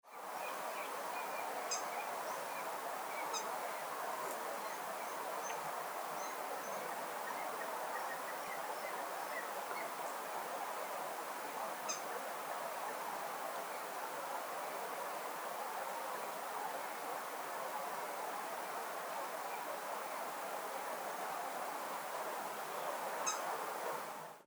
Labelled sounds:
Buff-winged Starfrontlet (Coeligena lutetiae)
- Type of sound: call
- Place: Parque Natural Los Nevados, Colombia
- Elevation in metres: 3300
- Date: 2017-02-10 16:33